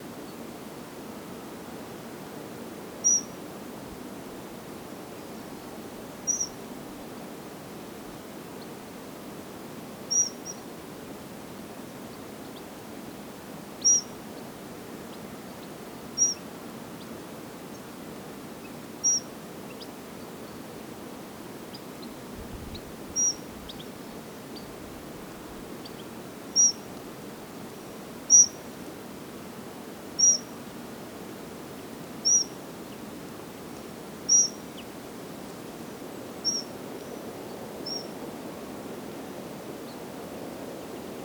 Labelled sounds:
Dunnock (Prunella modularis)
- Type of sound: call
- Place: Morenos, Tavira, Faro, Portugal
- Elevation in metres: 110
- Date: 2021-01-22 10:30